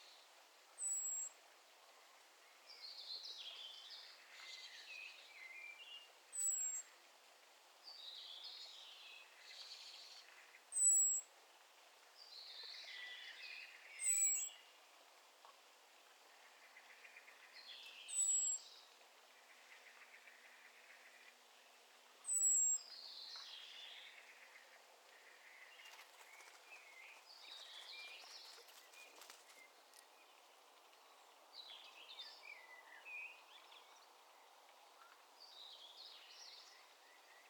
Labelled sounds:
Common Blackbird (Turdus merula)
- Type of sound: alarm call, song, subsong
- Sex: male
- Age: adult
- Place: Södra hällarna, Visby, Gotland, Sweden
- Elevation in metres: 20
- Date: 2019-06-05 04:54
- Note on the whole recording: First the high pitched warning while the bird was hidden low in bushes, then it flew to a tree top and started to sing after some quiet subsong